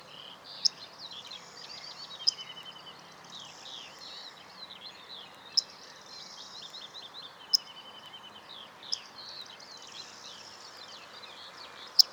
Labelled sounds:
Corn Bunting (Emberiza calandra)
- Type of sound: alarm call, call, buzz
- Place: Villepreux, Yvelines, Île-de-France, France
- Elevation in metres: 80
- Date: 2020-03-17 07:00